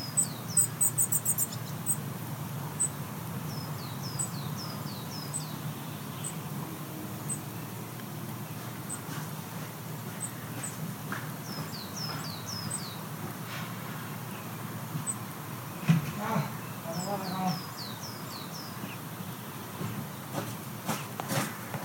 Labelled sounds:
Eurasian Blue Tit (Cyanistes caeruleus)
- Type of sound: call